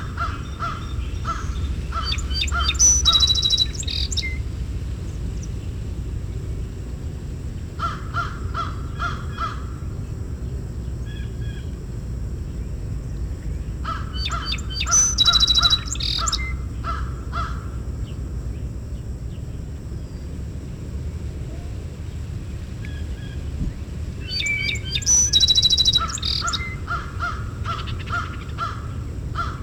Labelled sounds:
Song Sparrow (Melospiza melodia)
- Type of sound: song